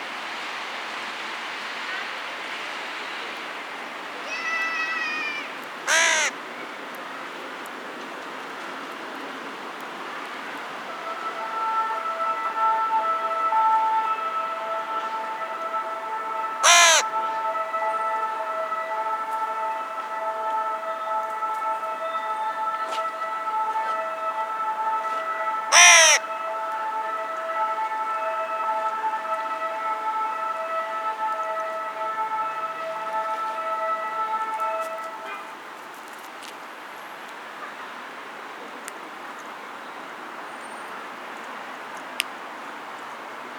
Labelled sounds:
Carrion Crow (Corvus corone)
- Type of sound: begging call